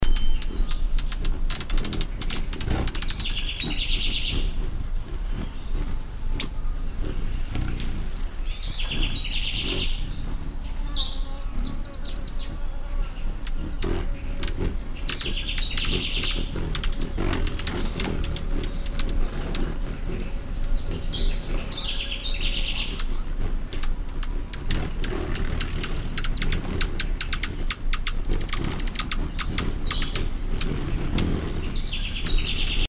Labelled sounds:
Blue-vented Hummingbird (Saucerottia hoffmanni)
- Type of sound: call
- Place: Puntarenas, Costa Rica
- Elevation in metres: 1400
- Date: 2013-05-26 09:30